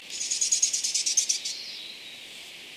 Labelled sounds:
Rusty-crowned Tit-Spinetail (Leptasthenura pileata)
- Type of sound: call
- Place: Llanganuco lake area, Ancash, Peru
- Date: 2008-07-25 06:00
- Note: ID certainty 100%. (Archiv. tape 532 side A track 24 seq. A)